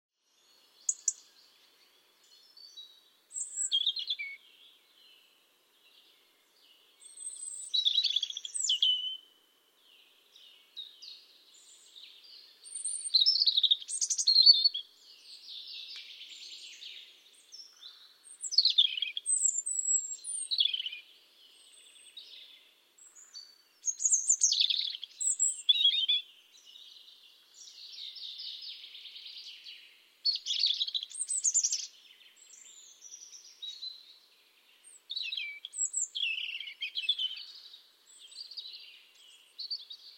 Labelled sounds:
European Robin (Erithacus rubecula)
- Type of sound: call, song
- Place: Tessenderlo, Limburg, Vlaanderen, Belgium
- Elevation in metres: 40
- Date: 2018-03-14 11:15